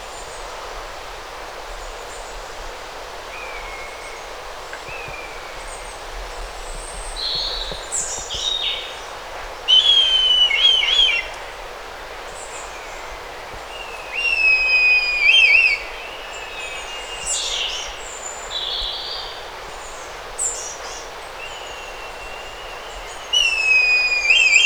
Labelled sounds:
Red Kite (Milvus milvus)
- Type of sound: call